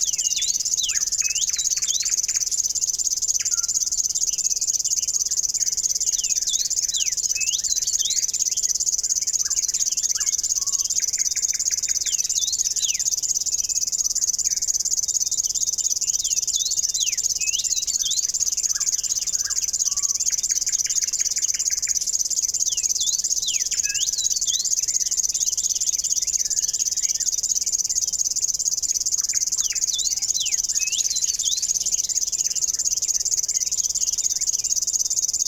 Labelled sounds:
River Warbler (Locustella fluviatilis)
- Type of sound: song